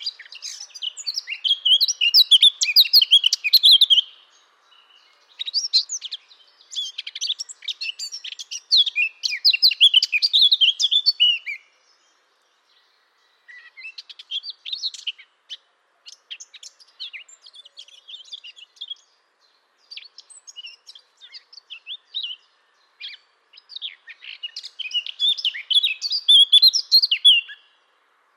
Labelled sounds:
Eurasian Blackcap (Sylvia atricapilla)
- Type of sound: song